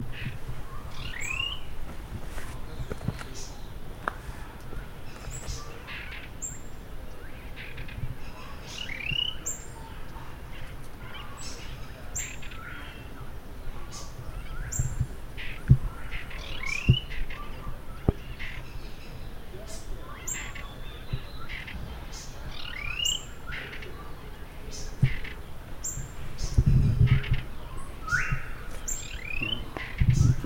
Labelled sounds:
Speckle-breasted Wren (Pheugopedius sclateri)
- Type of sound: call
- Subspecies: paucimaculatus
- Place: Reserva Jorupe, Urraca Lodge and surroundings, Macara, Loja, Ecuador
- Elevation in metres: 650
- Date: 2020-02-09 11:18